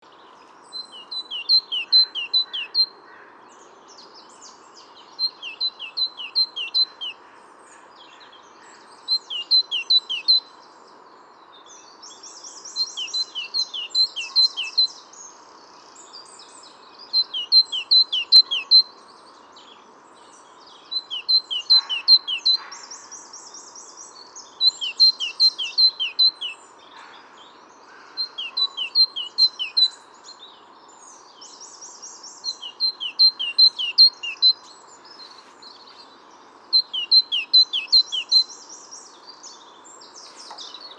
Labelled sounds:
Great Tit (Parus major)
- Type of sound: song
- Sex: male
- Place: Bois de Vincennes, Paris, Île-de-France, France
- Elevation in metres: 60
- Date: 2020-02-15 09:30